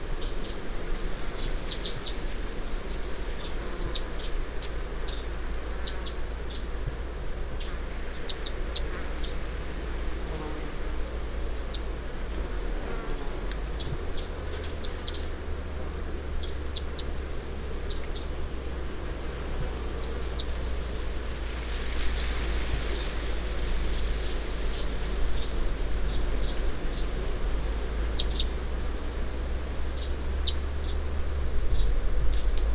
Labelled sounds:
Spotted Flycatcher (Muscicapa striata)
- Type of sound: call
- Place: Ireland (near Ballyvoge), Cork, County Cork, Ireland
- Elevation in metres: 50
- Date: 2021-09-10 08:00